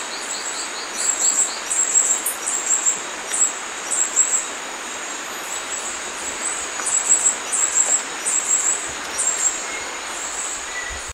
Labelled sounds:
Charming Hummingbird (Polyerata decora)
- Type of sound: song